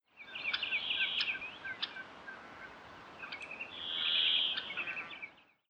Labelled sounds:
Red-necked Phalarope (Phalaropus lobatus)
- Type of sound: flight call
- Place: Övre Soppero, Kiruna Municipality, Norrbottens län, Sweden
- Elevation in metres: 380
- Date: 2021-06-01 22:00